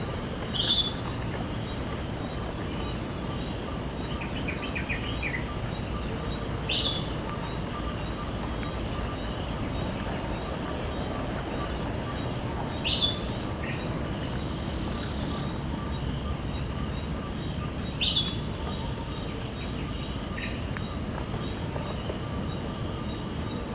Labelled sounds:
Sombre Greenbul (Andropadus importunus)
- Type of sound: call